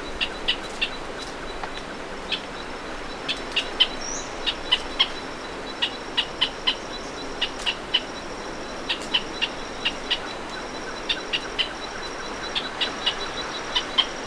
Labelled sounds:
Pinto's Spinetail (Synallaxis infuscata)
- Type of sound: canto